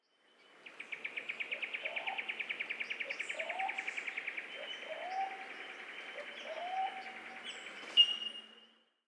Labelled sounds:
Brown Cuckoo-Dove (Macropygia phasianella)
- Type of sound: song
- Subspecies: phasianella
- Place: Dharug National Park (near Gunderman), New South Wales, Australia
- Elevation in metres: 220
- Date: 2012-09-05 10:30
- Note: croaky version of the typical call